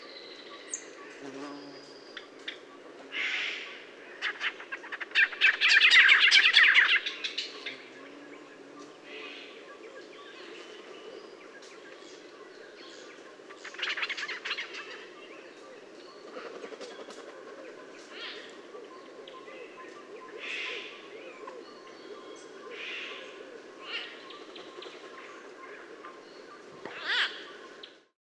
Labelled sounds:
Splendid Starling (Lamprotornis splendidus)
- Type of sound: call
- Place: Mbulo forest, North-western province, Zambia
- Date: 2019-09-27 06:30